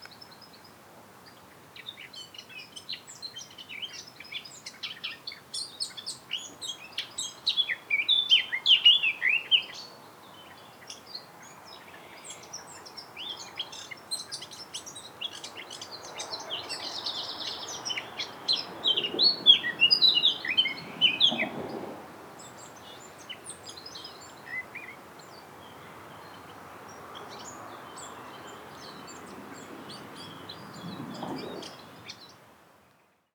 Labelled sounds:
Eurasian Blackcap (Sylvia atricapilla)
- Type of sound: song